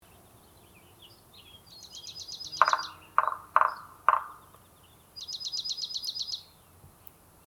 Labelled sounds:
Williamson's Sapsucker (Sphyrapicus thyroideus)
- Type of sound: drumming
- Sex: female
- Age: adult
- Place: Carson City, Douglas County, Nevada, United States
- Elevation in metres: 2400
- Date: 2021-07-07 05:30
- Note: About 15m away in coniferous forest